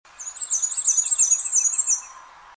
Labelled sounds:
Black-and-white Warbler (Mniotilta varia)
- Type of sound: song
- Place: Congaree NP, SC, United States
- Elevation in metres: 30
- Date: 2004-03-20